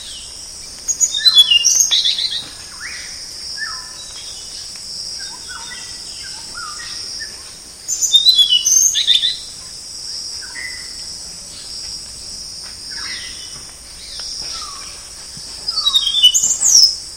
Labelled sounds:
Tickell's Blue Flycatcher (Cyornis tickelliae)
- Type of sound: song
- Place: Palm Garden Hotel, Anuradhapura, North Central Province, Sri Lanka
- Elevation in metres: 110
- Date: 2014-12-09 07:30